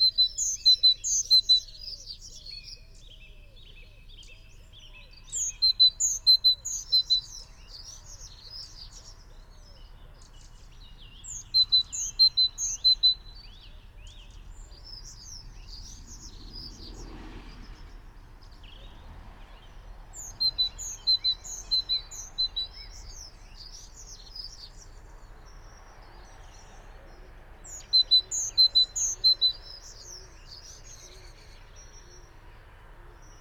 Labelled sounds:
Great Tit (Parus major)
- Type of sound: song